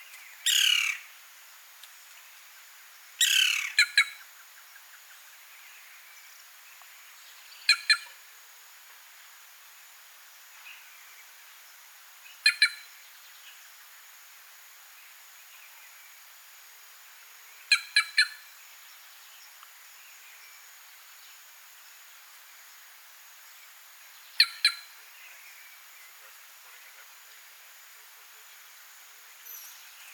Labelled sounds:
White-naped Jay (Cyanocorax cyanopogon)
- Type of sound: call